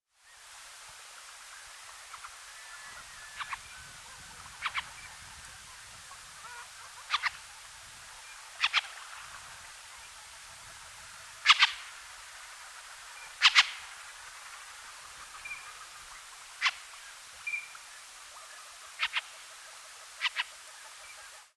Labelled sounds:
Puna Snipe (Gallinago andina)
- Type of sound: flight call
- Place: Junin Lake, Junín, Peru
- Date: 2008-08-01 05:45
- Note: ID certainty 100%. (Archiv. tape 535 side A track 6 seq. A)